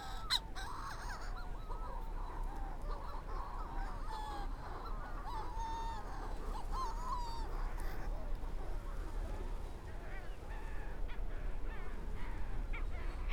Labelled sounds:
Manx Shearwater (Puffinus puffinus)
- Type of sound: call